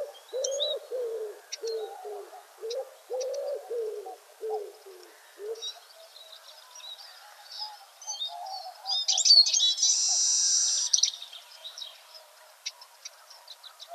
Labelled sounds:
Eurasian Siskin (Spinus spinus)